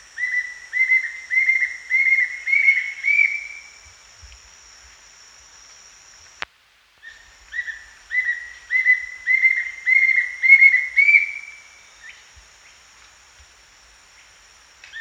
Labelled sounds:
Bright-rumped Attila (Attila spadiceus)
- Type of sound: song